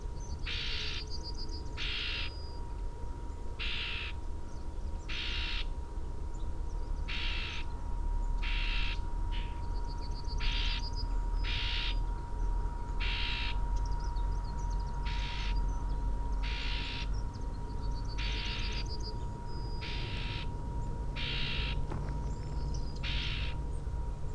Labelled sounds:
Common Whitethroat (Curruca communis)
- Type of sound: call
- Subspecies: communis
- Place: Ryedale District, (near Helperthorpe), North Yorkshire, England, United Kingdom
- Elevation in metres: 90
- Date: 2019-07-26 06:32